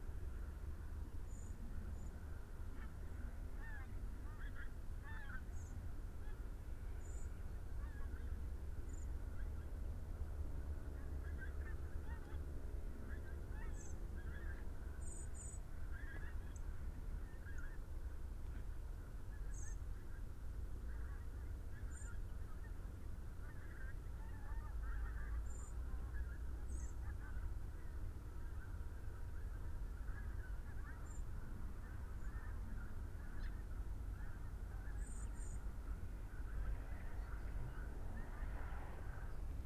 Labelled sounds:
Pink-footed Goose (Anser brachyrhynchus)